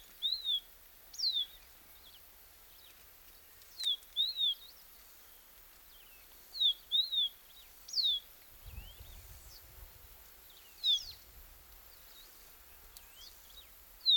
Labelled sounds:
Ibera Seedeater (Sporophila digiacomoi)
- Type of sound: song